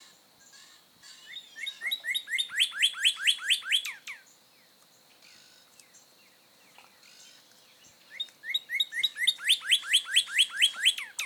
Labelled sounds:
Northern Cardinal (Cardinalis cardinalis)
- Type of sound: song
- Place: Anhinga Trail, Everglades NP, Florida, United States
- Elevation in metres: 0
- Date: 2011-03-27 09:00